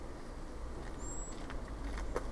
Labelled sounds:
Common Blackbird (Turdus merula)
- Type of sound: alarm call, walking
- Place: Arrondissement de Bourges (near Boulleret), Cher, Centre-Val de Loire, France
- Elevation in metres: 170
- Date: 2021-09-11 06:03
- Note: Hello, An idea about this call? alarm call ? Regards